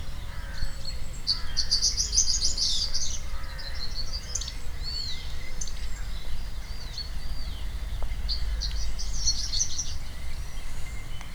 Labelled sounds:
Yellowhammer (Emberiza citrinella)
- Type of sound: call, flight call, song, subsong
- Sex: male
- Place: Arrondissement de Châteauroux (near Argy), Indre, Centre-Val de Loire, France
- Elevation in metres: 120
- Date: 2021-01-31 11:00
- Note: Petit groupe